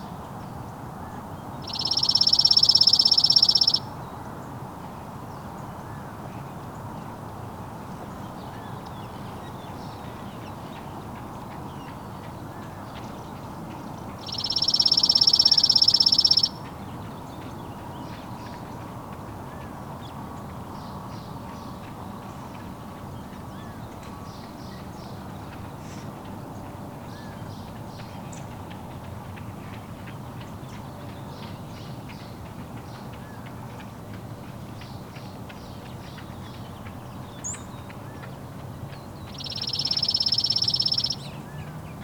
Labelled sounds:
Chipping Sparrow (Spizella passerina)
- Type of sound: song